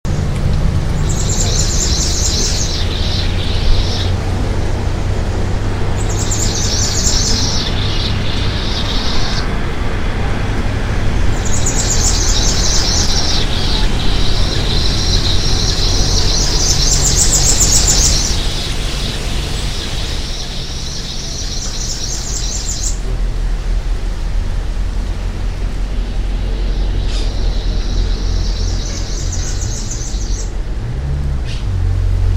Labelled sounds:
Bananaquit (Coereba flaveola)
- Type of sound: song
- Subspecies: oblita
- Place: Jardín Botánico de San Andrés, Colombia
- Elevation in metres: 30
- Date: 2016-04-19 03:30